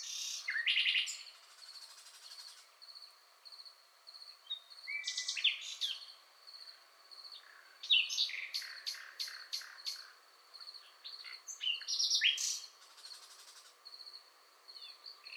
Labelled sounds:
Common Nightingale (Luscinia megarhynchos)